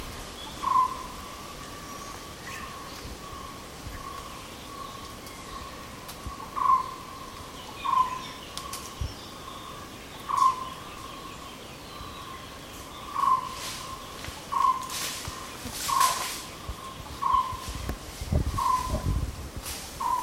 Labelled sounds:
White-cheeked Barbet (Psilopogon viridis)
- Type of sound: song
- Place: Bhimashankar, Pune, Maharashtra, India
- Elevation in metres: 950
- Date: 2011-04-02 17:27